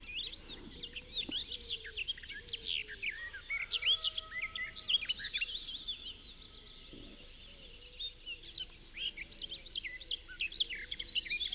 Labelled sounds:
Garden Warbler (Sylvia borin)
- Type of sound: song
- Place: Ale Municipality, Västra Götalands län, Sweden
- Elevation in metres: 70
- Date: 2019-06-06 05:00
- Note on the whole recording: In a mixed forest, sitting not very high up. Telinga Pro5W with Stereo DAT mic, no filter